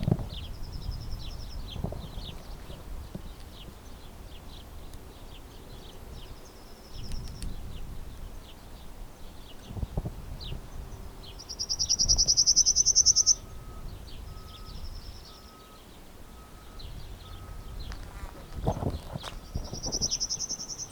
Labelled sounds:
Yellowhammer (Emberiza citrinella)
- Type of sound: song
- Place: Fairview, Timaru District, Canterbury, New Zealand
- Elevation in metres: 20
- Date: 2014-01-05 12:30